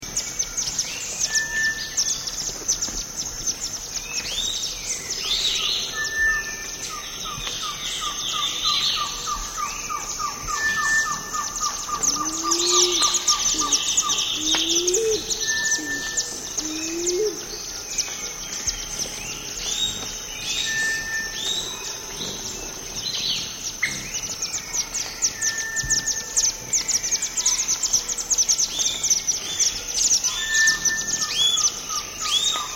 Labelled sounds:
Chapman's Swift (Chaetura chapmani)
- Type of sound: flight call
- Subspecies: viridipennis
- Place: Antofagasta, Riberalta, Beni, Bolivia
- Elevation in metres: 135
- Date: 1995-06-16 7:35
- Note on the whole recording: ADMIN 2013-11-12: Original comment by Sjoerd when the ID was C.meridionalis: "Certainty: 95%. Not well seen. Along the river beyond the village